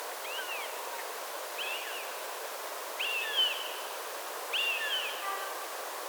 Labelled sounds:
Siberian Jay (Perisoreus infaustus)
- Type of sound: call
- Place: Baikal Ringing Station, Tankhoy, Irkutsk, Russian Federation
- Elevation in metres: 440
- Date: 2018-06-09 08:55